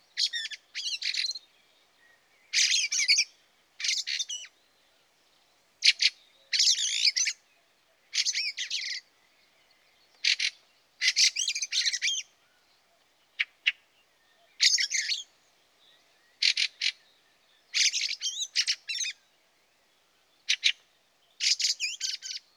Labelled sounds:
Fieldfare (Turdus pilaris)
- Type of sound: song